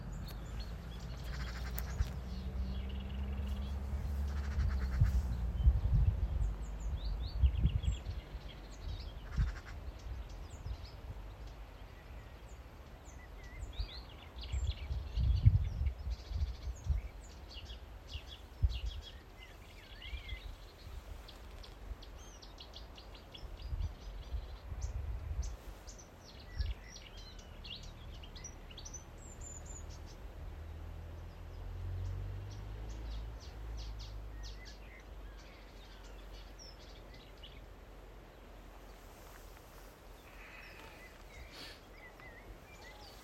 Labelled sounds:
Marsh Warbler (Acrocephalus palustris)
- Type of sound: song
- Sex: male
- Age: adult
- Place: Flamborough Lighthouse (near Flamborough), East Riding of Yorkshire, England, United Kingdom
- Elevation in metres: 40
- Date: 2023-06-07 12:00